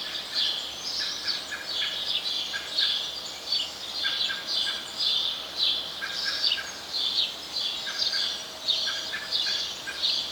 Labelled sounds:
House Sparrow (Passer domesticus)
- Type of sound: call